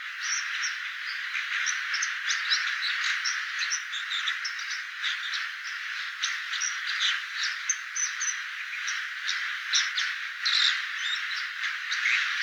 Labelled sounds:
White-throated Dipper (Cinclus cinclus)
- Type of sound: song
- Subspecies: cinclus
- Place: Papendrecht, Papendrecht, Zuid-Holland, Netherlands
- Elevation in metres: 0
- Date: 2018-01-05 12:28